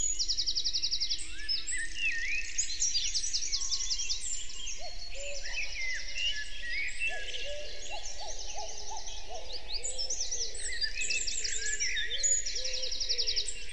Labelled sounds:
Common Cuckoo (Cuculus canorus)
- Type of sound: song
- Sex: male
- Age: adult
- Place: Bishops Wood, near Chipnall, Shropshire/Staffordshire, England, United Kingdom
- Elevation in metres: 140
- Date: 2021-05-06 04:30